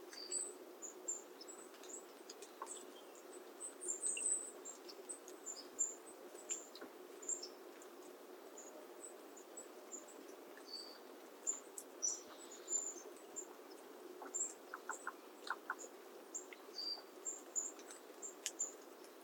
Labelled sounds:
Common Firecrest (Regulus ignicapilla)